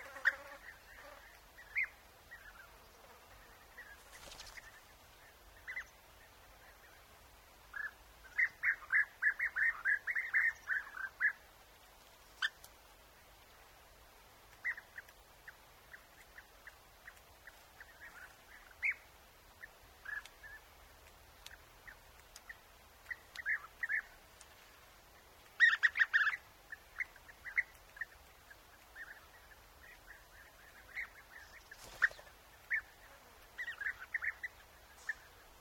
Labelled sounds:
European Bee-eater (Merops apiaster)